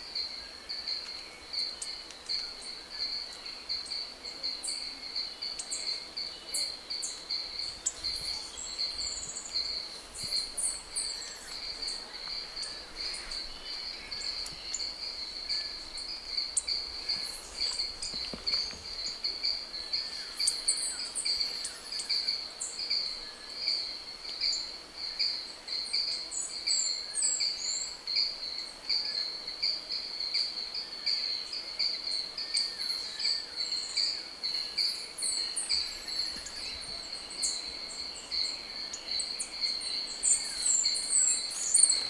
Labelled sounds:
Wedge-tailed Jery (Hartertula flavoviridis)
- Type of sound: call